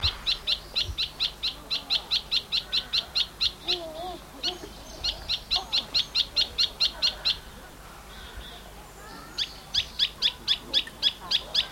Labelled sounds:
Chinese Nuthatch (Sitta villosa)
- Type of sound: song
- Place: Qinghai; one hour from Xining, China
- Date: 2005-06-22
- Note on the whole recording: Previously published on AVoCet as AV5603. Certainty: 100%. ID determined by: not specifically indicated; recordist normally sees birds recorded and indicates if any question; similar to XC cuts though not an exact match. GPS: GeoHack. Habitat: spruce forest. could be calls